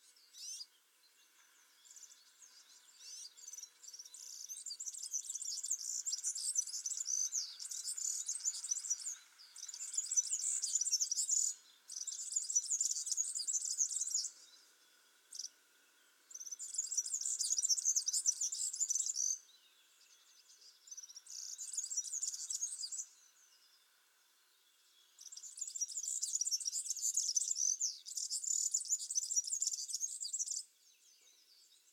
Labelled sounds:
European Serin (Serinus serinus)